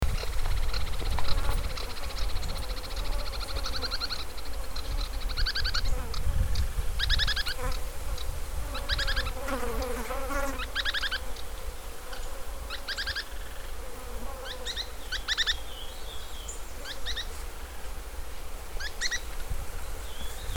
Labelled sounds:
Spix's Spinetail (Synallaxis spixi)
- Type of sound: song
- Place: Forestal Belga (Cruce Caballero), San Pedro, Misiones, Argentina
- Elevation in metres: 420
- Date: 2019-10-13 09:00
- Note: BLL521-32 "AVES ARGENTINAS/AOP Inventario Fauna"